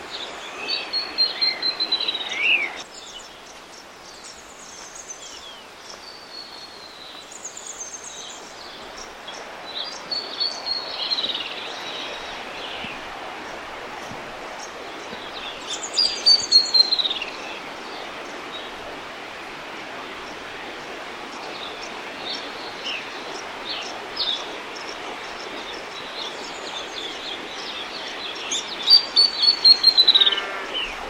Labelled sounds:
Line-cheeked Spinetail (Cranioleuca antisiensis)
- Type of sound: song
- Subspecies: baroni
- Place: Encañada, Cajamarca, Peru
- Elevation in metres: 3200
- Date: 2014-05-16 06:00